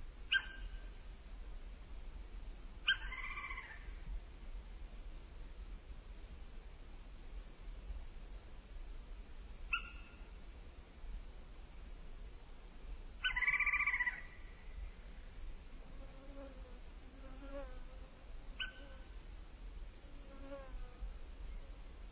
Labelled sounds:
Lineated Woodpecker (Dryocopus lineatus)
- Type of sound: call